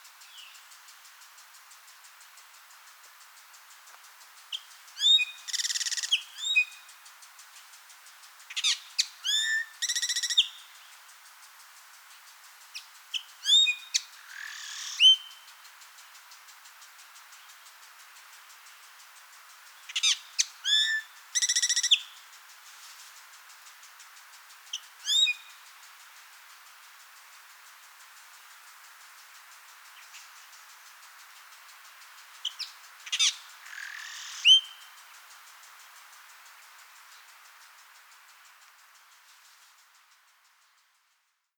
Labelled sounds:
Austral Blackbird (Curaeus curaeus)
- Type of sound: song